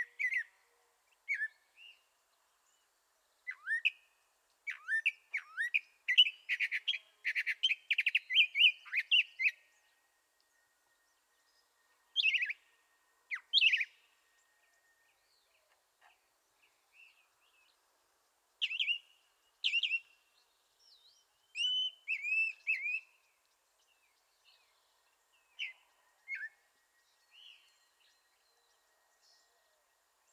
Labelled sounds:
Northern Mockingbird (Mimus polyglottos)